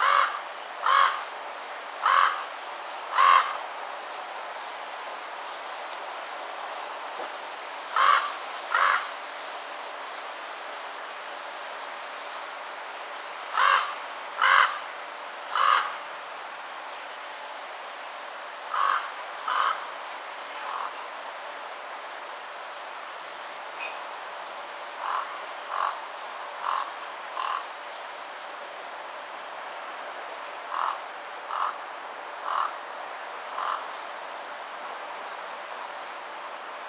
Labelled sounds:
Northern Raven (Corvus corax)
- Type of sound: call